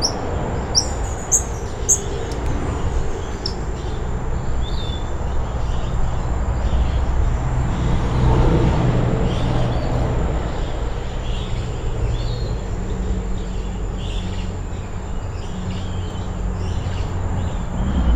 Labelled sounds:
Scaly-breasted Hummingbird (Phaeochroa cuvierii)
- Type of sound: song